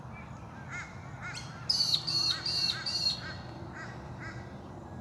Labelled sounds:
Magpie-lark (Grallina cyanoleuca)
- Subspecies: cyanoleuca
- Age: adult
- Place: Aspley, Brisbane City, Queensland, Australia
- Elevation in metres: 30
- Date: 2021-04-10 07:05